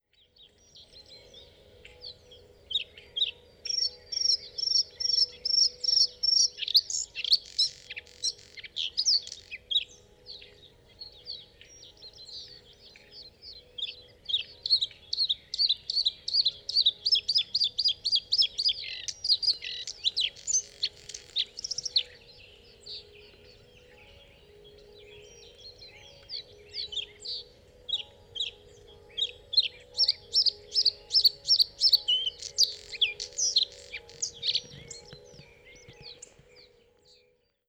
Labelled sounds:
Bluethroat (Luscinia svecica)
- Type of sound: song
- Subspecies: cyanecula
- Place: Marburg-Biedenkopf (near Stadtallendorf), Gießen, Hessen, Germany
- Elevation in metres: 200
- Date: 2018-03-25 09:00